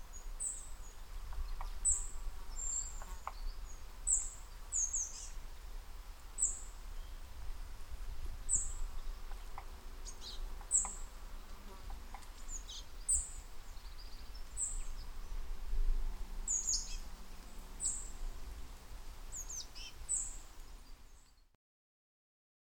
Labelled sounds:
Spotted Flycatcher (Muscicapa striata)
- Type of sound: begging call